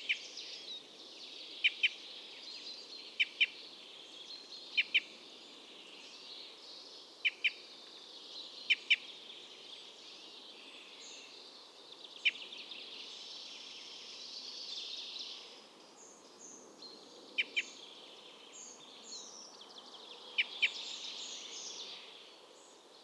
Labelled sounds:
Red Crossbill (Loxia curvirostra)